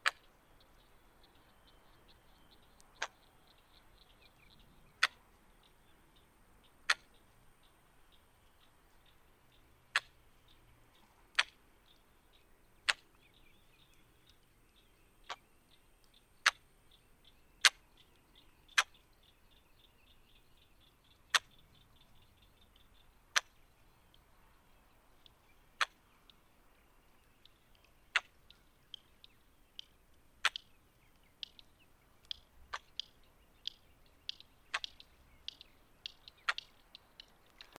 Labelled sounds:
Limpkin (Aramus guarauna)
- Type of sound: call